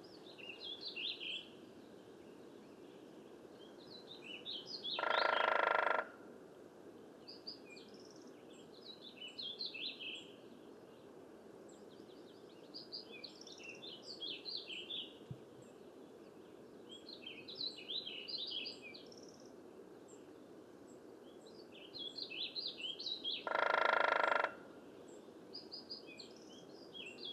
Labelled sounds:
Hairy Woodpecker (Leuconotopicus villosus)
- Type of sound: drumming